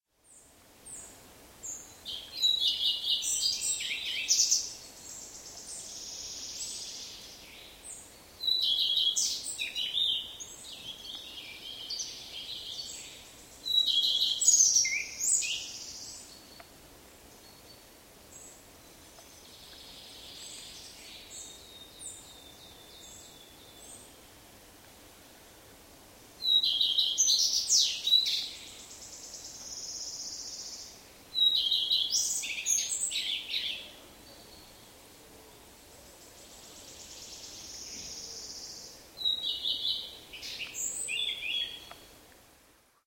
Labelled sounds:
Common Redstart (Phoenicurus phoenicurus)
- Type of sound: song
- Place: Quinçay, Vienne, Poitou-Charentes, France
- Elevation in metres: 140
- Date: 2010-05-13 10:00